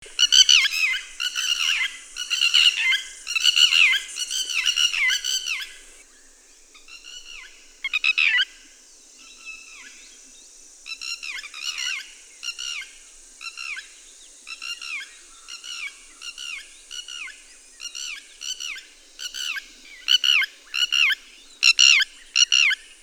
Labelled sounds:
Red-wattled Lapwing (Vanellus indicus)
- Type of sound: call
- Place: Tambdi Surla, Bhagwan Mahaveer Wildlife Sanctuary, Goa, India
- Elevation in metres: 190
- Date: 2009-05-05 09:45